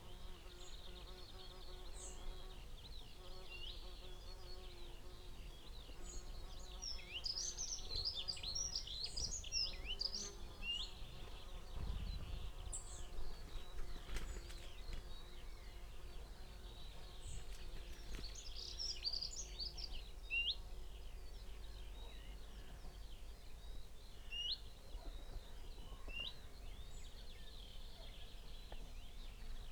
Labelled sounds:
Willow Warbler (Phylloscopus trochilus)